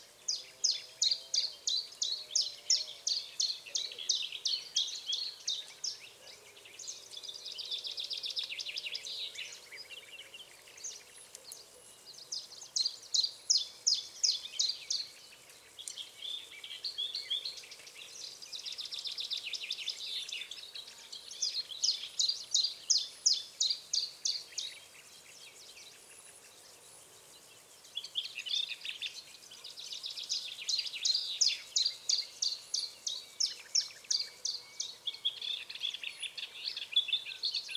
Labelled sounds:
Common Chiffchaff (Phylloscopus collybita)
- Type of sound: song